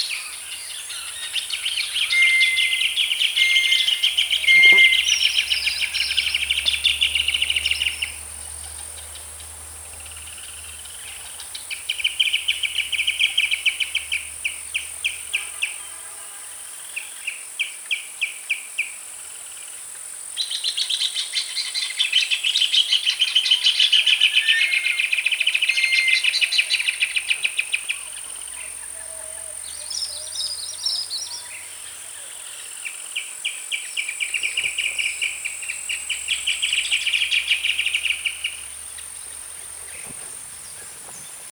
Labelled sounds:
Band-tailed Hornero (Furnarius figulus)
- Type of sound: song